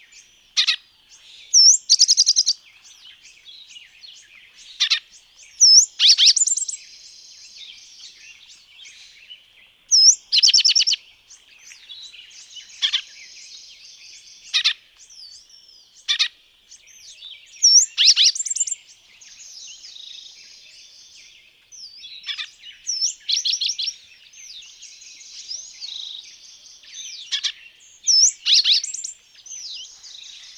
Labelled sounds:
Oaxaca Sparrow (Aimophila notosticta)
- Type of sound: dawn song